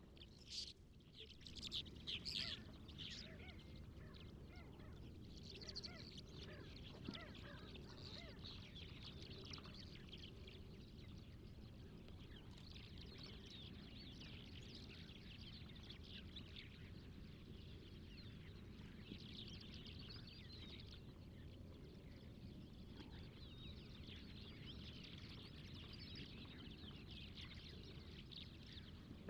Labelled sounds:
Bimaculated Lark (Melanocorypha bimaculata)
- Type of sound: flight call
- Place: Dubai, United Arab Emirates
- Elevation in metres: 110
- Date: 2023-02-05 09:00